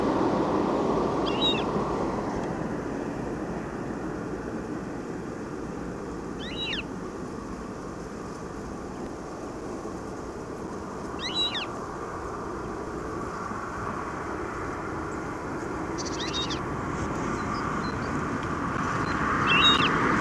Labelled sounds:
Western Marsh Harrier (Circus aeruginosus)
- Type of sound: flight call
- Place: Arrondissement de Rochefort (near Marennes-Hiers-Brouage), Charente-Maritime, Nouvelle-Aquitaine, France
- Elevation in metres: 0
- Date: 2022-02-05 12:30
- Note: Nombreux cris (nuptiaux ?) lors de balais aériens d'une 10 aine d'individus